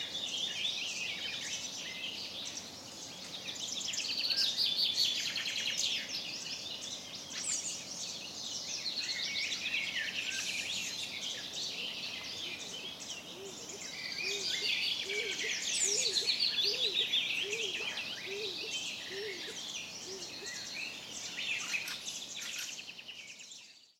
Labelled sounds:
Stock Dove (Columba oenas)
- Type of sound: song